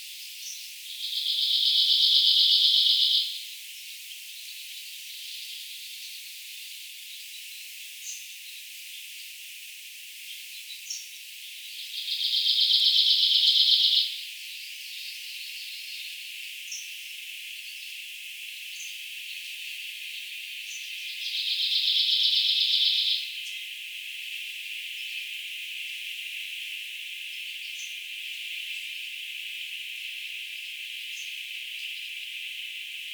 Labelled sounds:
Arctic Warbler (Phylloscopus borealis)
- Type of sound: song